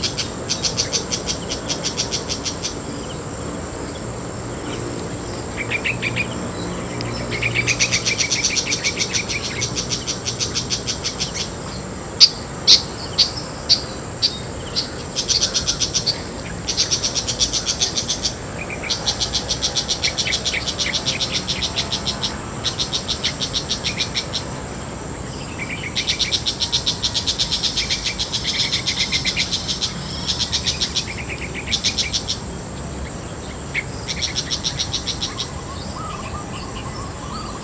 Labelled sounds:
Brown Shrike (Lanius cristatus)
- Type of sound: call